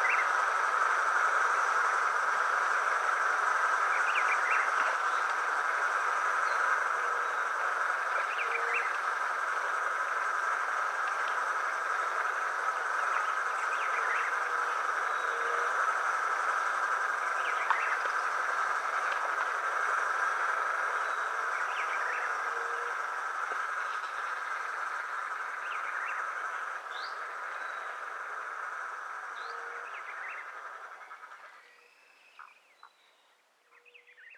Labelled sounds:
Greater Ani (Crotophaga major)